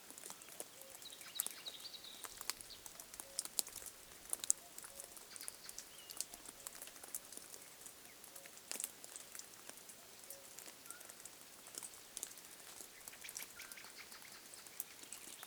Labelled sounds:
European Nightjar (Caprimulgus europaeus)
- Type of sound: song